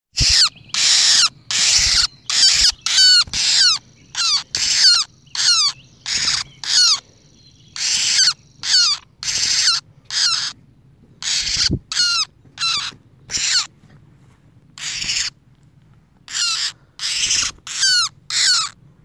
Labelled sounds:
Eurasian Wryneck (Jynx torquilla)
- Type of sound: call
- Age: juvenile
- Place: Wassenaar, Wassenaar, Zuid-Holland, Netherlands
- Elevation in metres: 10
- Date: 2018-08-18 10:07
- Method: field recording, in the hand
- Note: Full grown 1 cy on migration. Background: artificial songs of several species at the ringing station